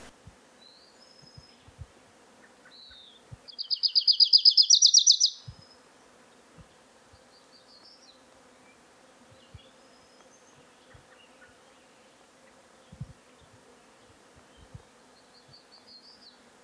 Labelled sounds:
Grace's Warbler (Setophaga graciae)
- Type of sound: song
- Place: Bonita Canyon, Chiricahua NM, Arizona, United States
- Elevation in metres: 1600
- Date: 1991-05-24 08:00